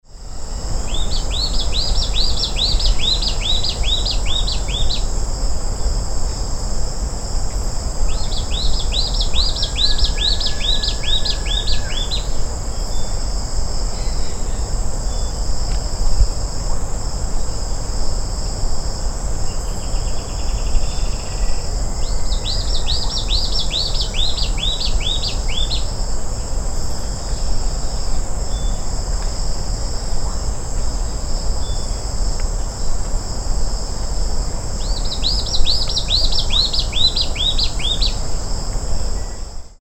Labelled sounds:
Spot-backed Antbird (Hylophylax naevius)
- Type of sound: song
- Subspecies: theresae
- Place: Amazonia Lodge, Alto Madre de Dios, Peru
- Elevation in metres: 550
- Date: 2009-04-13 14:45